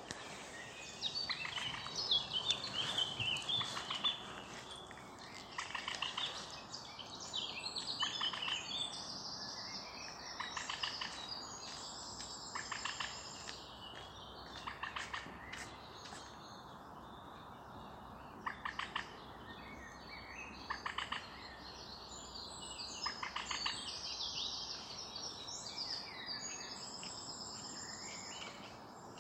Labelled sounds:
Common Moorhen (Gallinula chloropus)
- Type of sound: alarm call